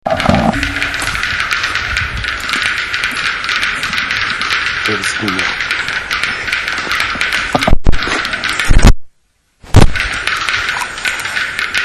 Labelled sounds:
Black-billed Capercaillie (Tetrao urogalloides)
- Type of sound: km east of Ulaan Bator ? lekking
- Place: 200 km east of Ulaan Bator, Mongolia
- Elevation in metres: 200
- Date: 2012-05-10
- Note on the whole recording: 200 km east of Ulaan Bator